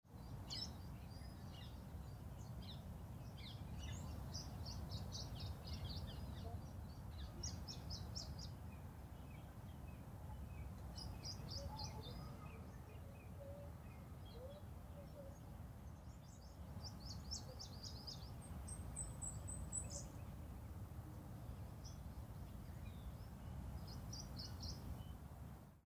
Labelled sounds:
Brooks's Leaf Warbler (Phylloscopus subviridis)
- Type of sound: call, song
- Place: New Delhi, South Delhi, Delhi, India
- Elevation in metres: 240
- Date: 2017-02-26 09:00
- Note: One bird in fresh plumage observed calling and singing. The first note in the recording is the call, the rest is its highly distinctive song